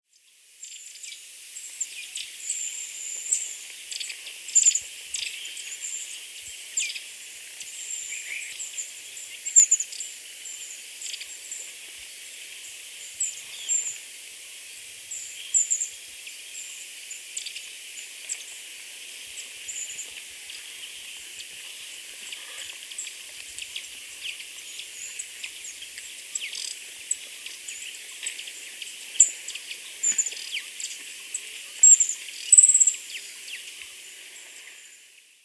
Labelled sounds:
Burmese Bushtit (Aegithalos sharpei)
- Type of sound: song
- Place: Mount Victoria, Myanmar
- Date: 2003-12-27